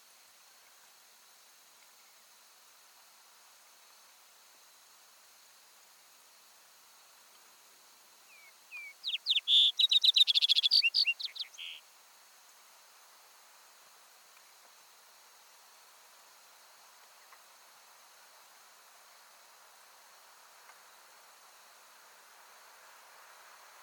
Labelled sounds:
Vesper Sparrow (Pooecetes gramineus)
- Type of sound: song